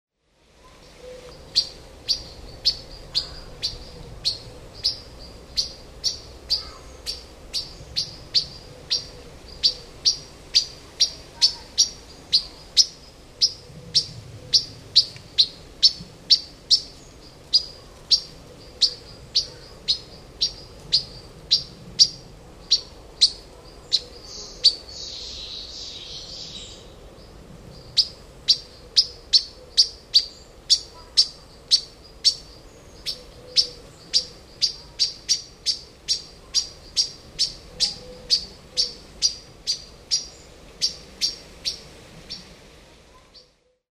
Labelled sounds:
European Pied Flycatcher (Ficedula hypoleuca)
- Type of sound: call
- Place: Corte Franca, Provincia di Brescia, Lombardia, Italy
- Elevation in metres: 190
- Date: 2016-09-05 12:22